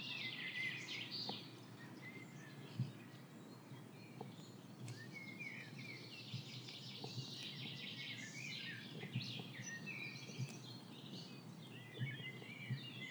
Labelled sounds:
Eurasian Blackcap (Sylvia atricapilla)